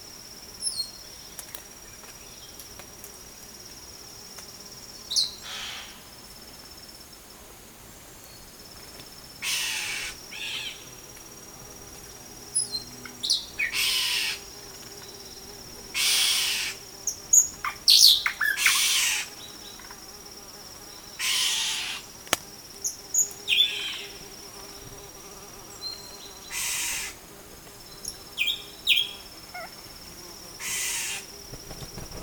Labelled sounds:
Thrush Nightingale (Luscinia luscinia)